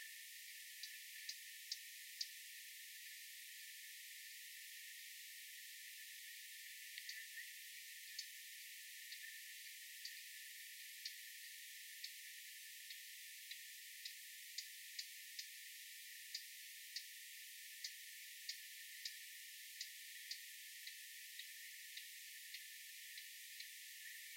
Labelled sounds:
Eurasian Blackcap (Sylvia atricapilla)
- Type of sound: alarm call